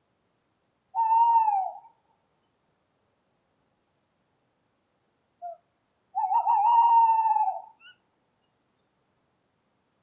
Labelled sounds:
Tawny Owl (Strix aluco)